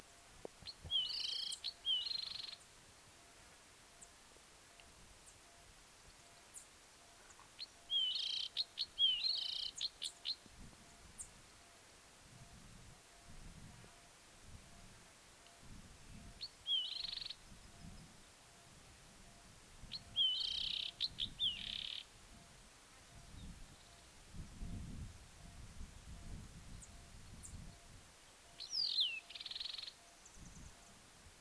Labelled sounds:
Littoral Rock Thrush (Monticola imerina)
- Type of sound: song
- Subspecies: imerina
- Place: Anakao, Atsimo-Andrefana, Toliara Province, Madagascar
- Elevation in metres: 10
- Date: 2023-12-31 06:30